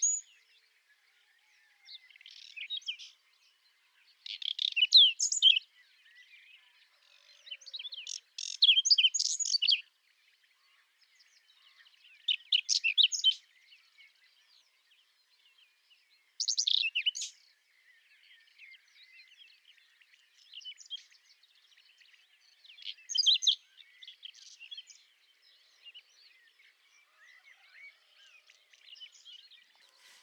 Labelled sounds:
Whinchat (Saxicola rubetra)
- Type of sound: song